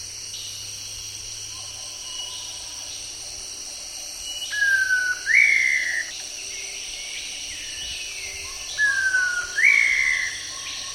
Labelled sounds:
Large Wren-Babbler (Turdinus macrodactylus)
- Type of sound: song